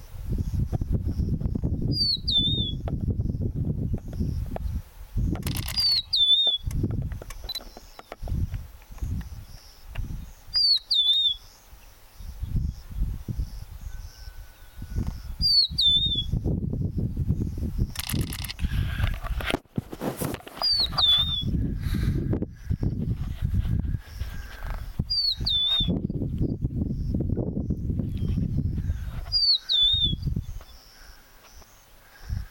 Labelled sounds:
Rufous-naped Lark (Mirafra africana)